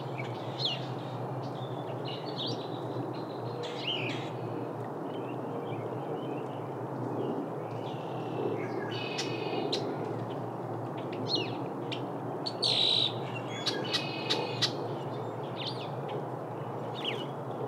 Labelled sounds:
Plumbeous Vireo (Vireo plumbeus)
- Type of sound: song